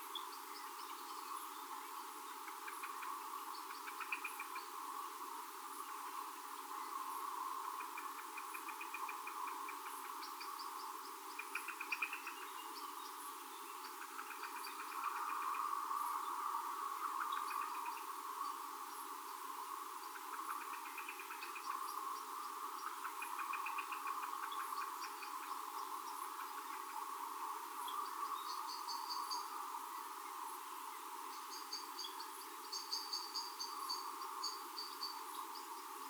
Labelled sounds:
Common Blackbird (Turdus merula)